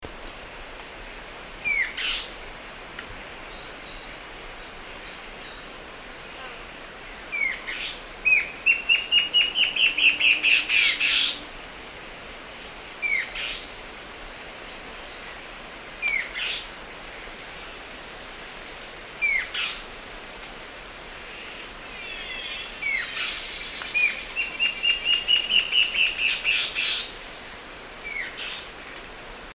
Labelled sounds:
Rondonia Warbling Antbird (Hypocnemis ochrogyna)
- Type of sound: call, song
- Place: Dekma, Santa Cruz, Bolivia
- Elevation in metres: 220
- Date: 2019-12-15 09:06